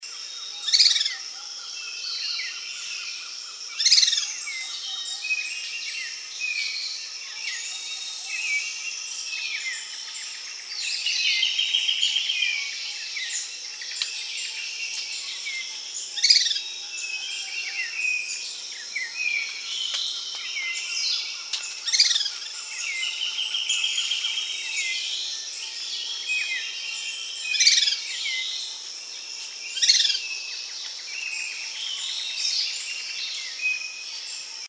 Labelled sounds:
Stub-tailed Spadebill (Platyrinchus cancrominus)
- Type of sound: song
- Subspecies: dilutus
- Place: Carara NP, Puntarenas Prov., Costa Rica
- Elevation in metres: 10
- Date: 2005-03-22 06:00